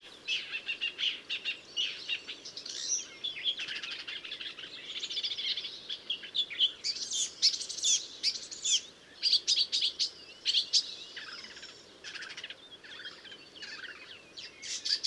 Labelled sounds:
Woodchat Shrike (Lanius senator)
- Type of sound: song
- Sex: female, male
- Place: PN de Monfrague, Extremadura, Spain
- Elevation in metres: 280
- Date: 2013-04-03 11:12